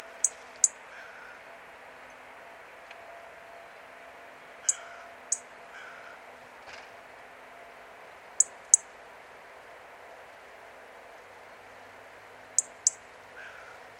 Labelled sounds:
European Robin (Erithacus rubecula)
- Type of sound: call
- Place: Wetteraukreis (near Frankfurt am Main), Darmstadt, Hessen, Germany
- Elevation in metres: 200
- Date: 2018-11-15 13:00